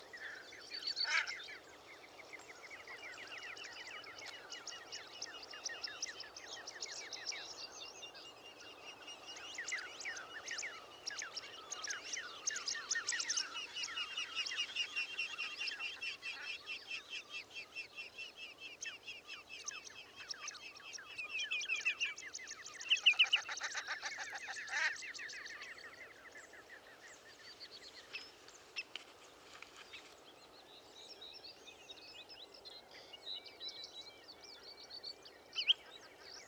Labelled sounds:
Common Shelduck (Tadorna tadorna)
- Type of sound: flight call
- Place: Arrondissement d'Arles (near Arles), Bouches-du-Rhone, Provence-Alpes-Côte d'Azur, France
- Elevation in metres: 0
- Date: 2023-04-10 08:30